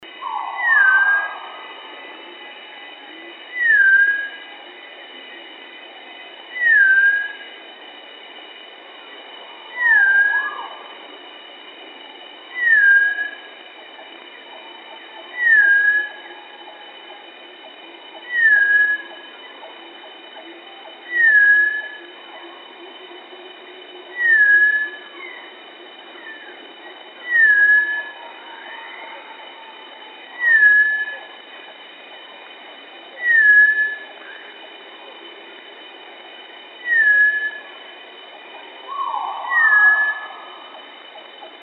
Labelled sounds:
Rufous-tailed Shama (Copsychus pyrropygus)
- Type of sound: call
- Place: Taman Negara, Pahang, Malaysia
- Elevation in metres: 750
- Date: 2014-03-23 10:12